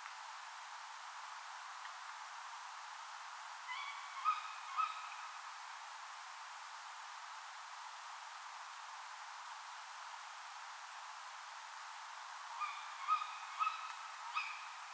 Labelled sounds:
Tawny Owl (Strix aluco)
- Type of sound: call